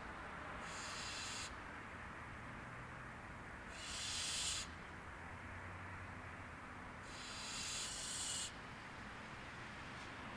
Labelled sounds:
Western Barn Owl (Tyto alba)